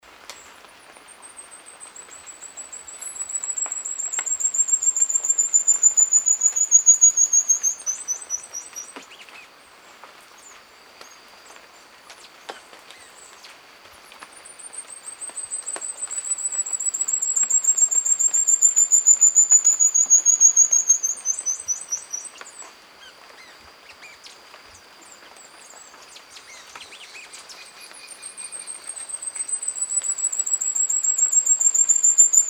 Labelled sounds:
Indigo Flowerpiercer (Diglossa indigotica)
- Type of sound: song
- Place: Mashpi Road, Pichincha, Ecuador
- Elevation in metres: 1400
- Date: 2014-02-09 07:30